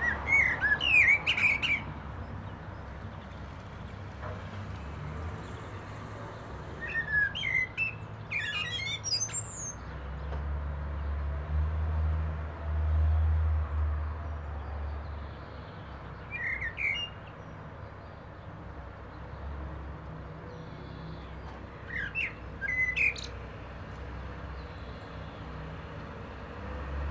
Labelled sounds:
Common Blackbird (Turdus merula)
- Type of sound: song